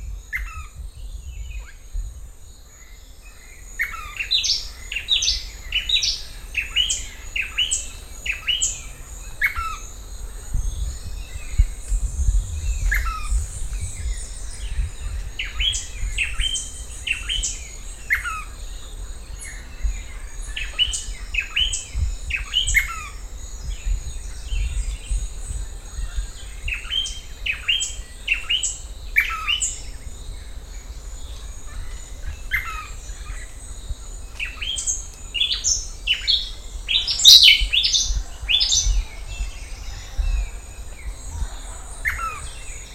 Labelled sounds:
Riverside Wren (Cantorchilus semibadius)
- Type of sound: song